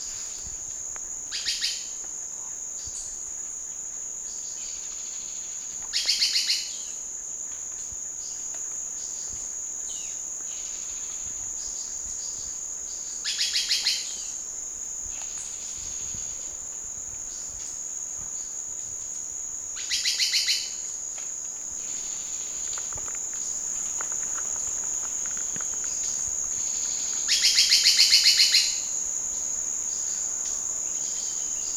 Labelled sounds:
Tschudi's Woodcreeper (Xiphorhynchus chunchotambo)
- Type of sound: call
- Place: Villa Rica (near Chatarra), Oxapampa, Pasco, Peru
- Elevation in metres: 750
- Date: 2012-06-20 16:30